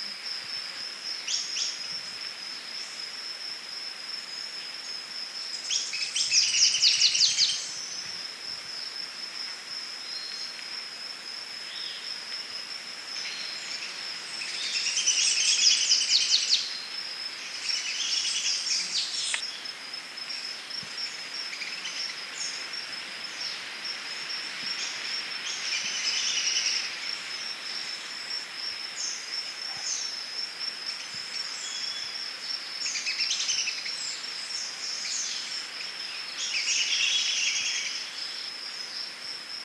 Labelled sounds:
Alagoas Tyrannulet (Phylloscartes ceciliae)